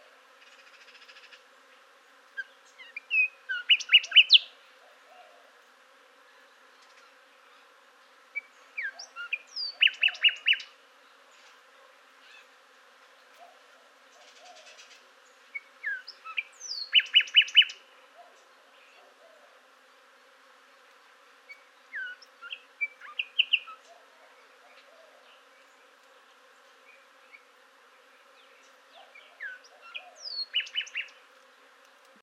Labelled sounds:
Sinaloa Wren (Thryophilus sinaloa)
- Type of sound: song